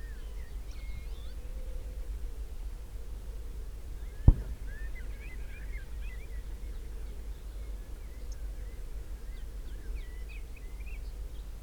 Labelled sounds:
Northern Lapwing (Vanellus vanellus)
- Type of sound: song